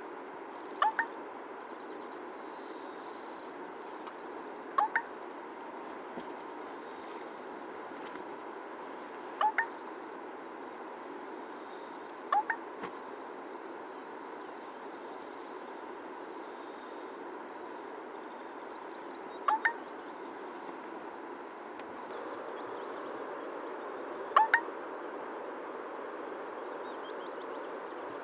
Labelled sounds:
Northern Raven (Corvus corax)